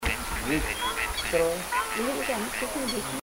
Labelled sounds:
Gadwall (Mareca strepera)
- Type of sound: call
- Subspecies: strepera
- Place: Kaziranga National Park, Sohola Beel, Assam, India
- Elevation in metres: 70
- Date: 2012-11-25 10:00
- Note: Several birds seen here from the watchtower overlooking the beel